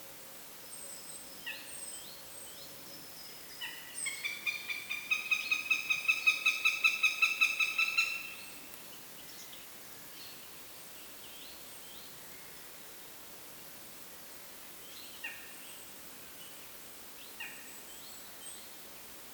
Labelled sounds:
Northern Goshawk (Accipiter gentilis)
- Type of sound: call, short call, song
- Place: Gazeran, Yvelines, Île-de-France, France
- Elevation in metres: 180
- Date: 2021-02-13 08:00